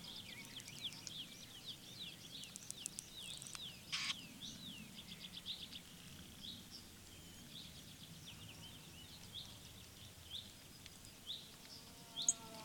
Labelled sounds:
Red-backed Shrike (Lanius collurio)